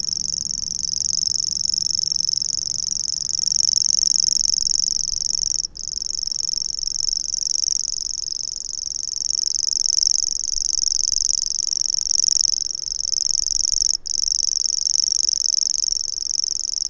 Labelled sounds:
Common Grasshopper Warbler (Locustella naevia)
- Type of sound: song
- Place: Dervaig, Argyll and Bute, Scotland, United Kingdom
- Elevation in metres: 0
- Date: 2011-05-02 21:23